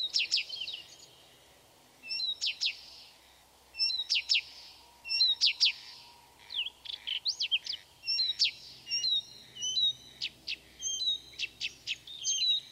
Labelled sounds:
Blyth's Reed Warbler (Acrocephalus dumetorum)
- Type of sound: song